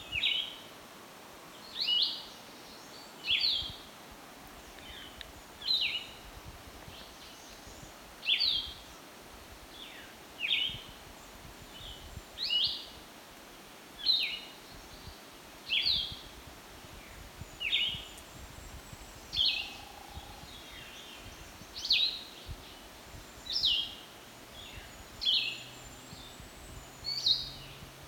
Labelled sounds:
Blue-headed Vireo (Vireo solitarius)
- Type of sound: song